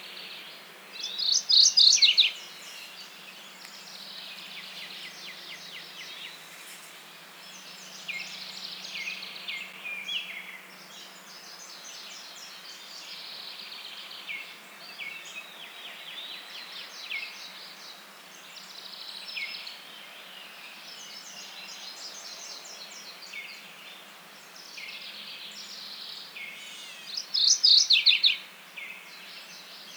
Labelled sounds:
Mourning Warbler (Geothlypis philadelphia)